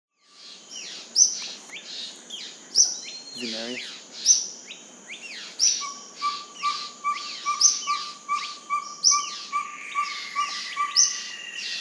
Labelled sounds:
Ferruginous Pygmy Owl (Glaucidium brasilianum)
- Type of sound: song
- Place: Iranduba, Amazonas, Brazil
- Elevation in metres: 20
- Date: 2017-09-26 10:00